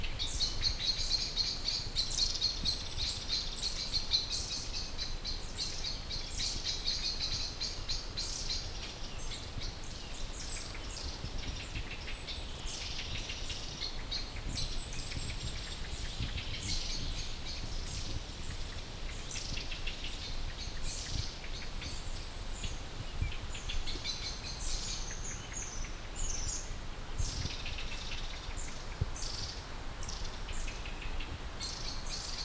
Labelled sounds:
Common Blackbird (Turdus merula)
- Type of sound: alarm call
- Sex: female, male
- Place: Biscarrosse, Landes forest, Aquitaine, France
- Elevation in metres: 20
- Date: 2015-05-19 11:00
- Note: Calls coming from the thick vegetation near a lake. The birds were calling loudly in a thick bush, probably threatened by cat or magpie. The Eurasian Wren was also giving the typical alarm calls in the same area